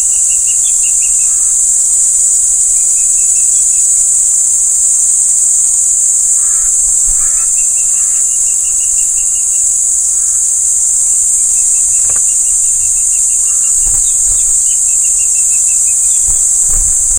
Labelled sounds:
Booted Eagle (Hieraaetus pennatus)
- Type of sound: call
- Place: Graaff-Reinet, Western District, Eastern Cape, South Africa
- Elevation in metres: 750
- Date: 2016-01-30 10:00